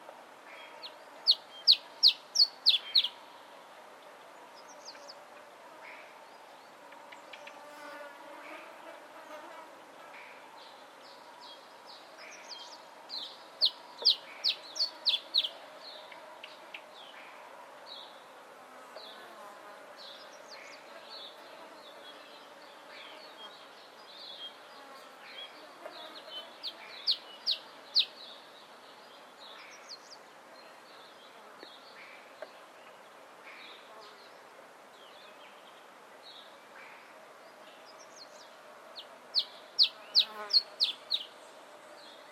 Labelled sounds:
Cape Bunting (Emberiza capensis)
- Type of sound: song
- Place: Central Karoo DC, Central Karoo DC, Western Cape, South Africa
- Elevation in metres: 1100
- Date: 2017-11-30 06:30
- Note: Bird heard calling on a steep rocky slope just below a tall cliff face beside a dry stream in the early morning